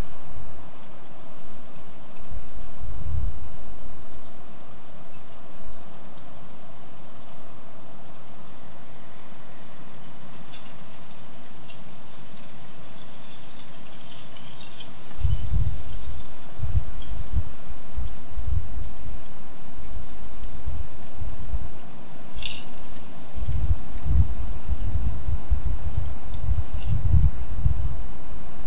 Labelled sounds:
Tawny Owl (Strix aluco)